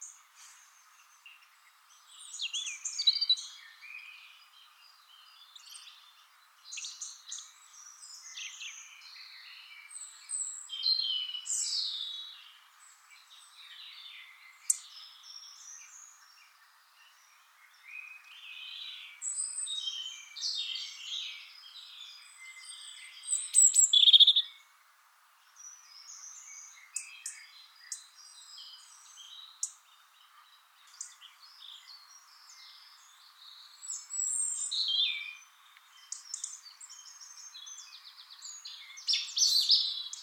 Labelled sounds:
European Robin (Erithacus rubecula)